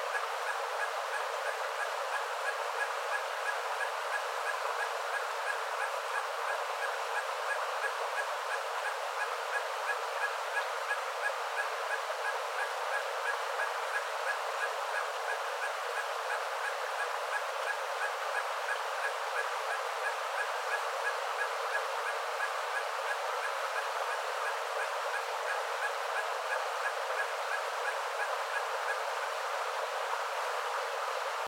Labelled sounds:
Large-footed Tapaculo (Scytalopus macropus)
- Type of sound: song